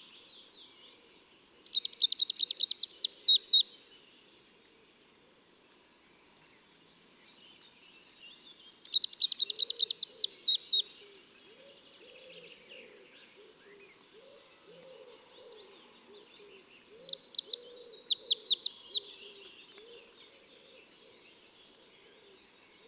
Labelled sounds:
Greenish Warbler (Phylloscopus trochiloides)
- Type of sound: song